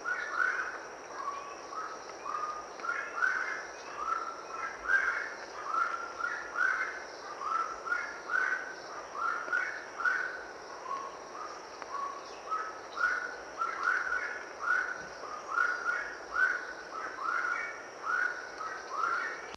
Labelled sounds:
Slaty-breasted Wood Rail (Aramides saracura)
- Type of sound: song